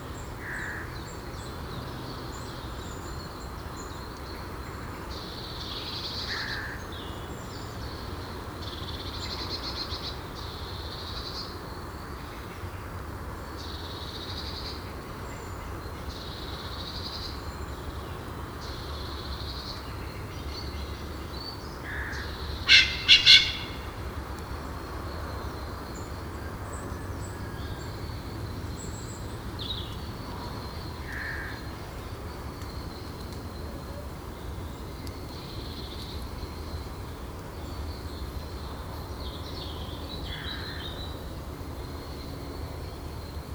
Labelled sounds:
Lady Amherst's Pheasant (Chrysolophus amherstiae)
- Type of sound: call